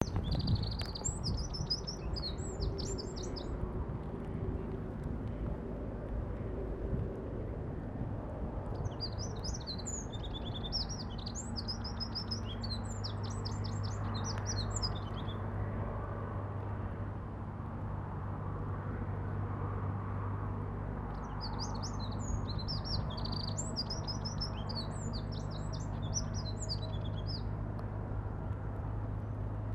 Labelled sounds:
Eurasian Wren (Troglodytes troglodytes)
- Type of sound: song
- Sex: male
- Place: Mykolaiv, Mykolaivs'kyi district, Lviv Oblast, Ukraine
- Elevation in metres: 280
- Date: 2023-03-09 06:30